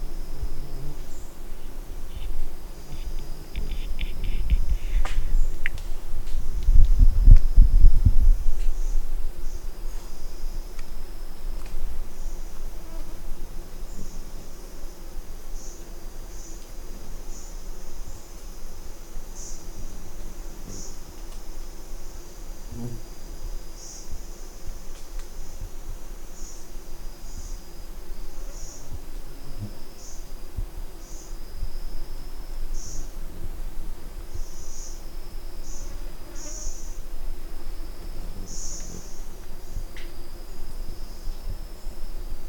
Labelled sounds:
Rufous-vented Whitetip (Urosticte ruficrissa)
- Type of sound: humming (wing beats)